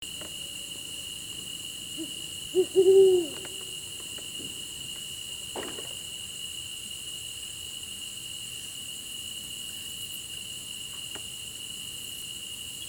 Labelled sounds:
Brown Wood Owl (Strix leptogrammica)
- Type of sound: call
- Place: Sancordem VP (near Aglote), South Goa, Goa, India
- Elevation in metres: 70
- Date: 2011-05-10 19:35